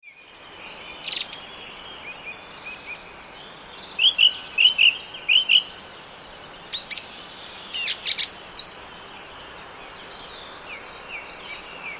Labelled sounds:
Song Thrush (Turdus philomelos)
- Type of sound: song
- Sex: male
- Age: adult
- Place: Sisalde, Ames, A Coruña, Galicia, Spain
- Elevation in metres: 30
- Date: 2021-02-17 09:30
- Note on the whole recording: A zone. The same territory than : XC621799. HPF 1000 Hz, Normalize: -3db